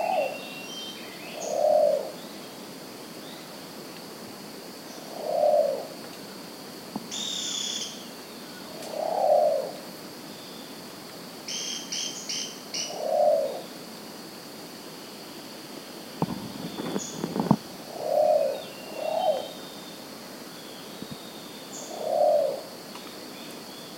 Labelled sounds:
Plumbeous Pigeon (Patagioenas plumbea)
- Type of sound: call